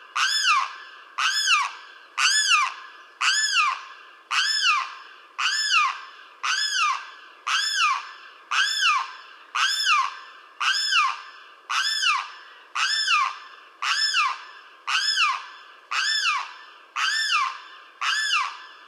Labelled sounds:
Limpkin (Aramus guarauna)
- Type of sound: call